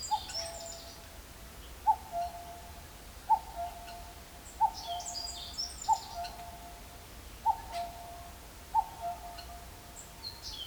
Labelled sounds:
Black-faced Bunting (Emberiza spodocephala)